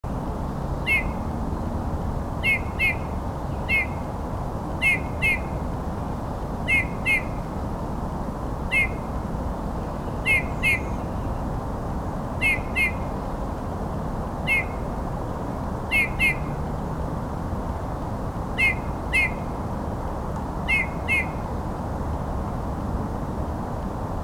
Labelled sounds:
Eurasian Bullfinch (Pyrrhula pyrrhula)
- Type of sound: call
- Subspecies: pyrrhula
- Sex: male
- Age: adult
- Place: Cheboksary, gorod Cheboksary, Республика Чувашская - Чувашия, Russian Federation
- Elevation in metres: 190
- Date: 2021-04-12 08:30